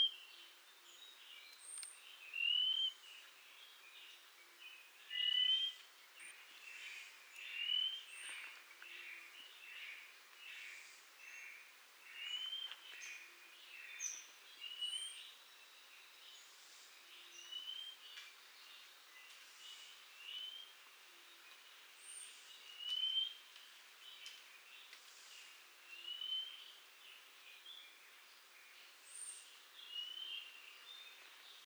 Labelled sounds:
Ruddy-capped Nightingale-Thrush (Catharus frantzii)
- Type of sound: call